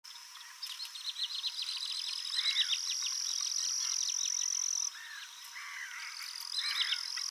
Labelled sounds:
Wood Sandpiper (Tringa glareola)
- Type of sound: flight call
- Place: brazo del este, sevilla, andalucía, Spain
- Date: 2016-03-29